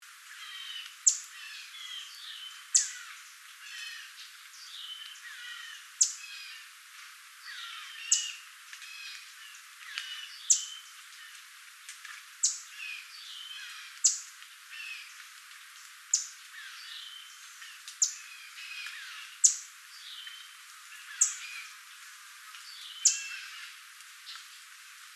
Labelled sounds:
American Redstart (Setophaga ruticilla)
- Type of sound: call
- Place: Soplillar, Matanzas, Cuba
- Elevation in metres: 10
- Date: 2014-12-29 09:16
- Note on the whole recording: Identification kindly provided by Andy Mitchell (Thank you!). Bird was calling above my head, hidden in quite dense canopy of broad-leaved, forest trees, and never seen